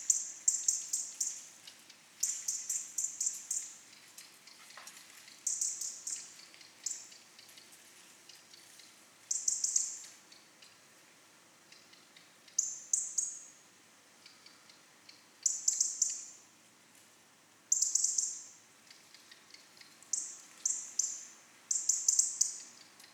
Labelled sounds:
European Robin (Erithacus rubecula)
- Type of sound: call